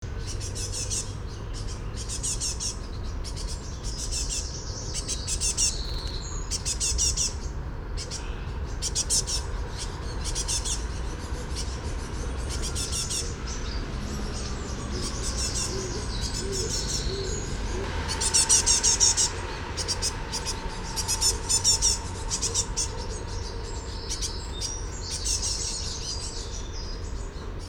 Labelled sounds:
Great Tit (Parus major)
- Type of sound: call
- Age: juvenile
- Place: Paris, Paris, Île-de-France, France
- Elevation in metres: 50
- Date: 2013-06-14 08:00